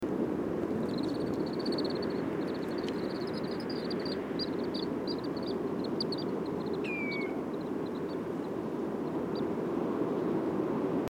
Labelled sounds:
Temminck's Stint (Calidris temminckii)
- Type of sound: flight call
- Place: Al Mughsayl, Oman
- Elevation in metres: 0
- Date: 2010-02-02 09:10
- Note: Trills are temminckii, perhaps high tseet is minuta, but not sure, could also be temminckii